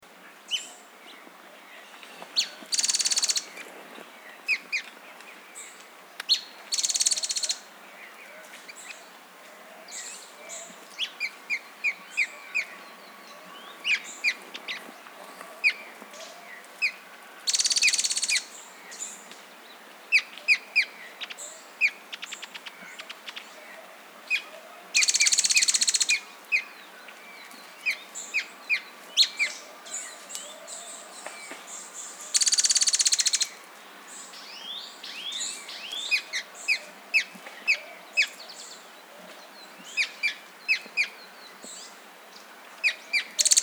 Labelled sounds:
Ferruginous Antbird (Drymophila ferruginea)
- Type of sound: alarm call, call
- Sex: female, male
- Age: adult, uncertain
- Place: Reserva Biológica do Tinguá, Nova Iguaçu, RJ, Brazil
- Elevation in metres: 750
- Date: 2021-07-28 08:00